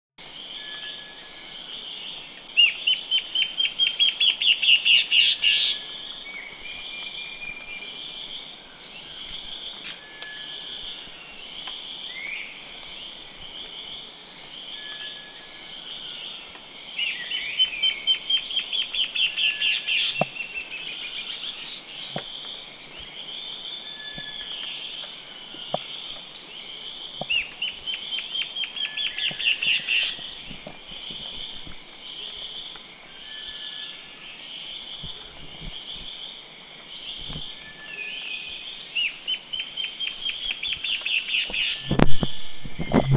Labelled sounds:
Rondonia Warbling Antbird (Hypocnemis ochrogyna)
- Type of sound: song
- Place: Cujubim, Rondônia, Brazil
- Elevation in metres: 110
- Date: 2014-11-06 06:30
- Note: FCF1176 - Fonoteca Casa da Floresta